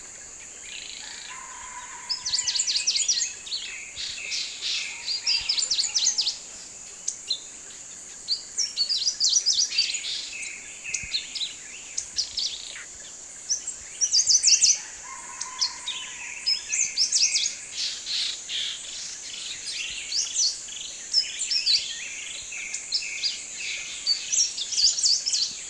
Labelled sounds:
Claudia's Leaf Warbler (Phylloscopus claudiae)
- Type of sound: song
- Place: Kaeng Krachan National Park, KM 7-12, Phetchaburi, Thailand
- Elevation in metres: 340
- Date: 2014-03-15 07:30
- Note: One in small trees next to road, below Ban Krang at km 9 marker